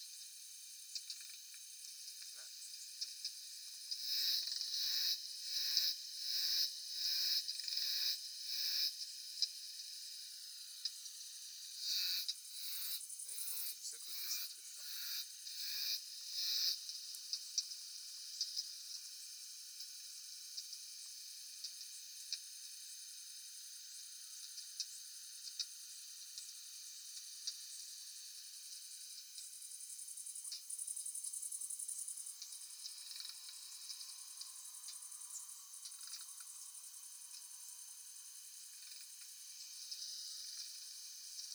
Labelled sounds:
Italian Ornate Bush-cricket (Metaplastes pulchripennis)
- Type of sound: calling song
- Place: Arrondissement de Sartène (near Bonifacio), Corse-du-Sud, Corsica, France
- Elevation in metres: 80
- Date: 2022-07-01 01:00